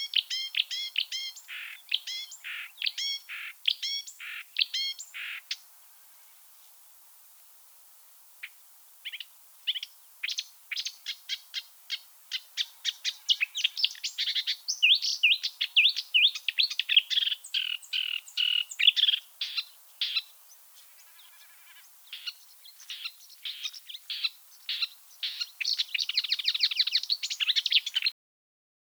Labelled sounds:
Marsh Warbler (Acrocephalus palustris)